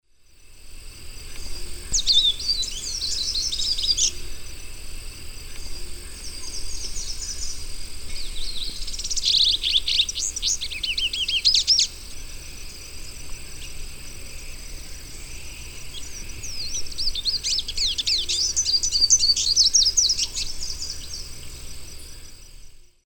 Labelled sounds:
Olivaceous Siskin (Spinus olivaceus)
- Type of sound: song
- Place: Napo: km 11.6 Narupa-Loreto road, Ecuador
- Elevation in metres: 1275